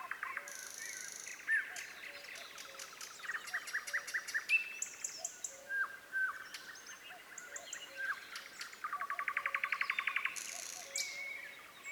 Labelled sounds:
Thrush Nightingale (Luscinia luscinia)
- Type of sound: song